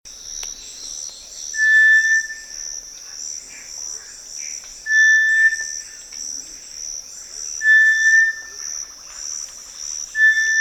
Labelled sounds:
Cinereous Tinamou (Crypturellus cinereus)
- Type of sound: call, song
- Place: Itenez, Beni Department, Bolivia
- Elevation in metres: 180
- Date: 2018-10-19 07:45
- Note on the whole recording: first not sure about ID but concluded that it must be Cinereous Tinamou